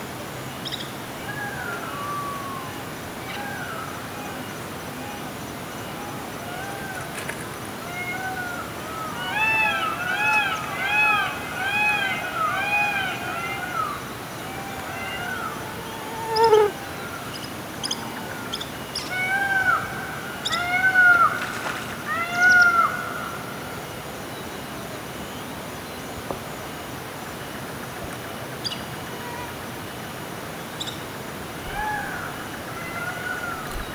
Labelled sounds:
Pied Kingfisher (Ceryle rudis)
- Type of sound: flight call